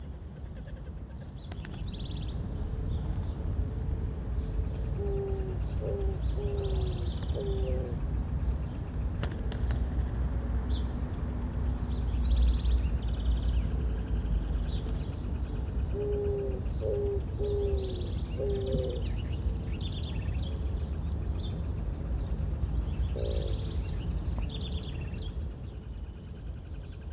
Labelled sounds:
Eared Dove (Zenaida auriculata)
- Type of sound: call, song
- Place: Rosario, Santa Fe, Argentina
- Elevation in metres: 30
- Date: 2021-08-08 08:00
- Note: Zona urbana Rosario, Zona Oeste. Individuo vocalizando en vegetación cerca de la vía del tren